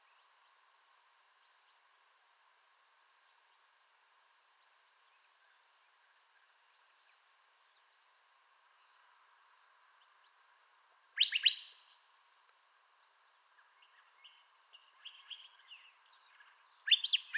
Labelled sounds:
Curve-billed Thrasher (Toxostoma curvirostre)